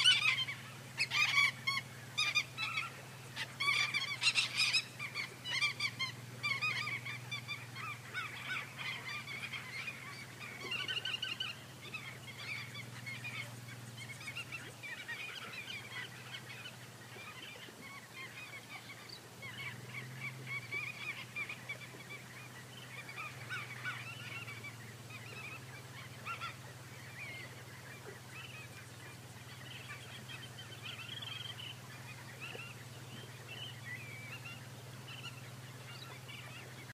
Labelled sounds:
Bar-tailed Godwit (Limosa lapponica)
- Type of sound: flight call